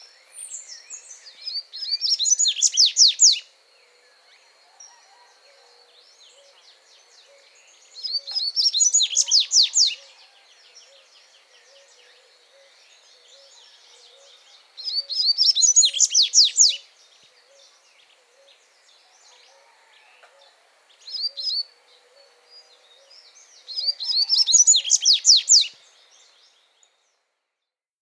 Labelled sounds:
Yellow-bellied Seedeater (Sporophila nigricollis)
- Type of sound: song
- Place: Mana Dulce, Cundinamarca, Colombia
- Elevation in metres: 380
- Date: 2020-03-20 09:00